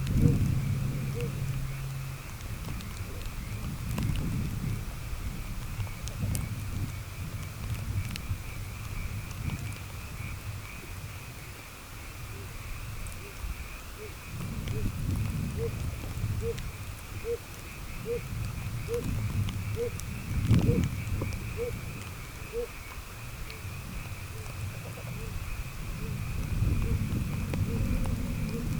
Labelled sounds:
Von Schrenck's Bittern (Ixobrychus eurhythmus)